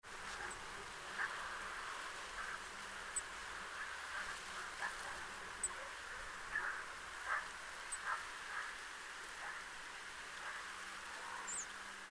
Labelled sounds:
Hawfinch (Coccothraustes coccothraustes)
- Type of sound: alarm call
- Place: Modlin - Estuary of Narew and Wkra Rivers, Poland
- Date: 2010-02-27 09:00
- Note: Alarm call on Sparrowhawk probably female, last note is contact call